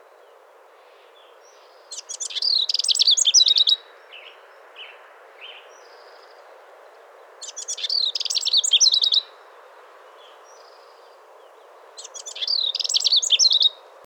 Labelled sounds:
House Wren (Troglodytes aedon)
- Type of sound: song